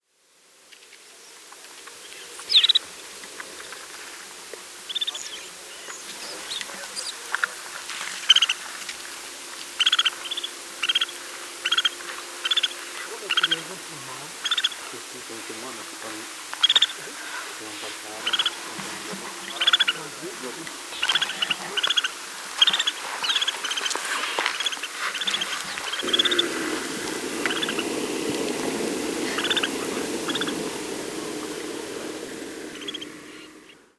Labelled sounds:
Snow Bunting (Plectrophenax nivalis)
- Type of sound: call, flight call
- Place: Bocca di Selva, Lessinia, Verona, Veneto, Italy
- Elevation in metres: 1600
- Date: 2017-02-11 08:00